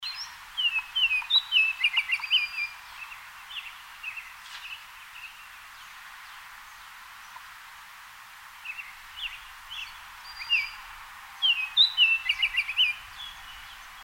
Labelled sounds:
Baltimore Oriole (Icterus galbula)
- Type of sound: song
- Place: Jacobson Park, Fayette County, Kentucky, United States
- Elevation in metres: 300
- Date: 2015-05-03